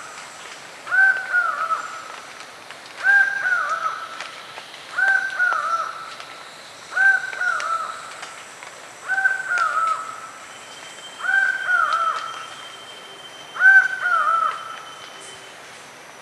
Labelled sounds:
Laughing Falcon (Herpetotheres cachinnans)
- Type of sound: song